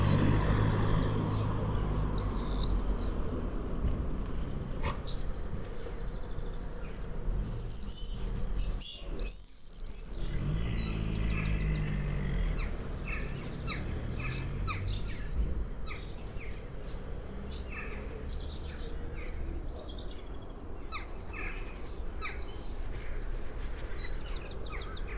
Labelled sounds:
Common Swift (Apus apus)
- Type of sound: flight call
- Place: Ireland (near Buttevant), Cork, County Cork, Ireland
- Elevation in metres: 90
- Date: 2021-06-21 18:00